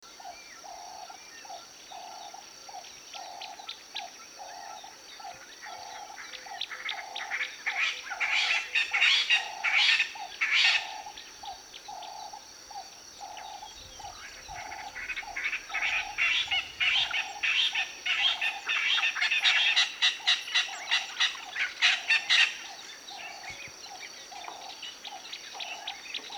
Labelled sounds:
Scaly Spurfowl (Pternistis squamatus)
- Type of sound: call
- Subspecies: schuetti
- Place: Ruma National Park, Kenya
- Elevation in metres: 1200
- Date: 2020-03-07 07:00